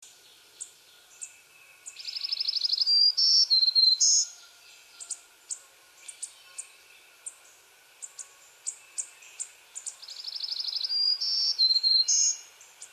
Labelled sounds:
Black-throated Green Warbler (Setophaga virens)
- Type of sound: call, song
- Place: Moorestown, Burlington, New Jersey, United States
- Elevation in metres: 10
- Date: 2009-05-03 14:00